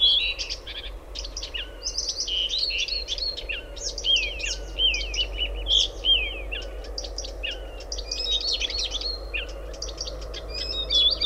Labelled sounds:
Blyth's Reed Warbler (Acrocephalus dumetorum)